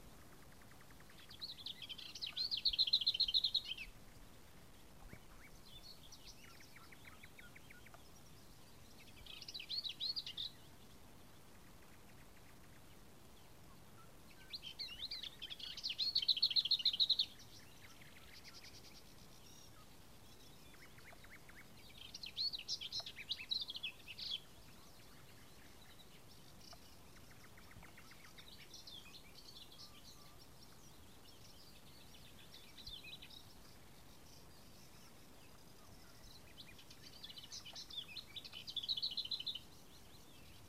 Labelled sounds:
Lesser Whitethroat (Curruca curruca)
- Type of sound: song
- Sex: male
- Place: Gmina Goniądz (near Wólka Piaseczna), moniecki, podlaskie, Poland
- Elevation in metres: 110
- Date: 2015-05-21 07:30